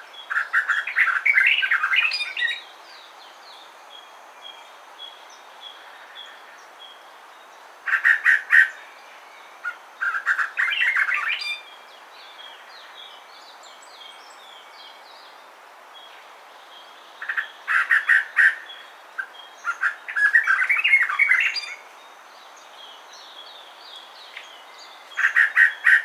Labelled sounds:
Little Greenbul (Eurillas virens)
- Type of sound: song